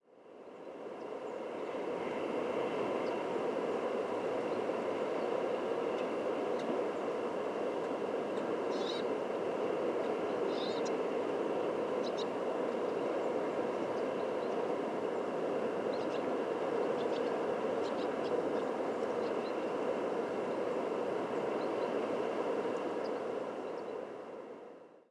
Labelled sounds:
Brambling (Fringilla montifringilla)
- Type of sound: call, flight call
- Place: Landsort, Nynäshamn Municipality, Stockholms län, Sweden
- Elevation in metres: 10
- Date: 2023-10-15 09:00